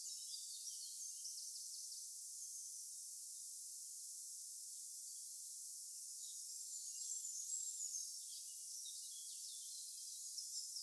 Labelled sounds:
Goldcrest (Regulus regulus)
- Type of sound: song